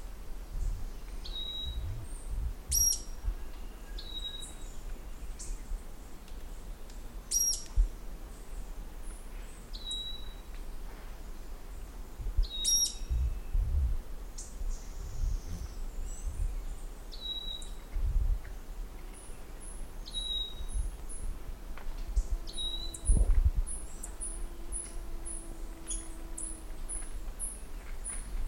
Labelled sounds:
Rufous-breasted Flycatcher (Leptopogon rufipectus)